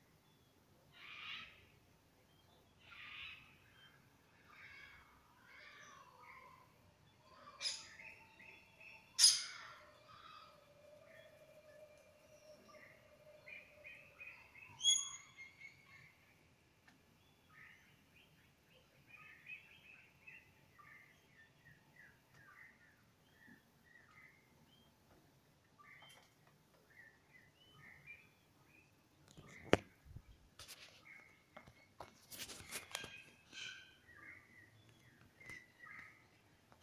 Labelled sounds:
Pacific Koel (Eudynamys orientalis)